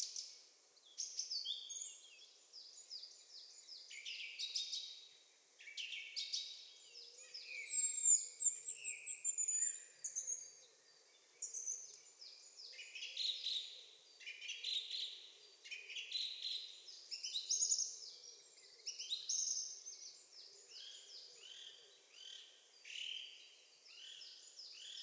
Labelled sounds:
Hazel Grouse (Tetrastes bonasia)
- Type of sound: song